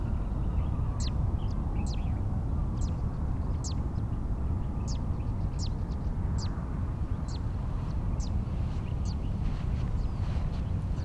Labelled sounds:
Zitting Cisticola (Cisticola juncidis)
- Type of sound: song
- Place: Inezgane, Inzegane-Ait Melloul, Souss-Massa, Morocco
- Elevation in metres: 0
- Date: 2024-03-03 10:30
- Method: in the hand
- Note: birds with local accent song (raspy note)